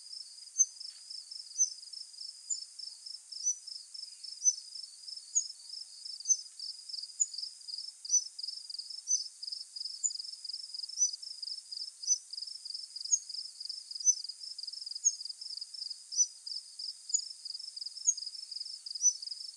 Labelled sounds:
Blue-throated Mountaingem (Lampornis clemenciae)
- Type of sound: song